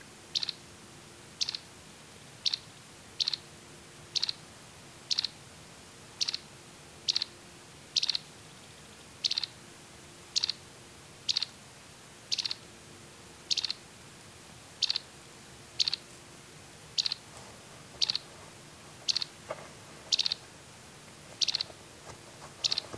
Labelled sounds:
White-throated Tyrannulet (Mecocerculus leucophrys)
- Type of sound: dawn song